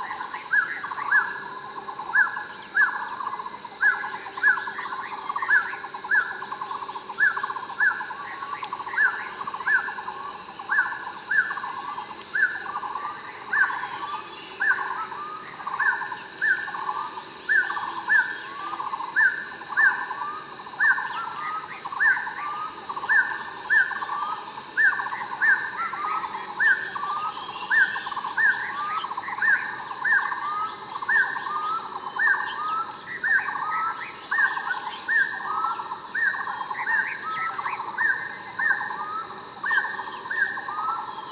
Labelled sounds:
Taiwan Partridge (Arborophila crudigularis)
- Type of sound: song